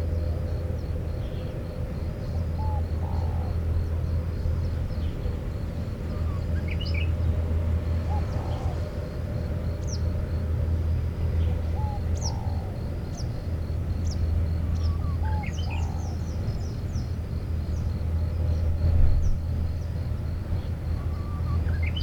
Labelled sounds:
Manchurian Bush Warbler (Horornis canturians)
- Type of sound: song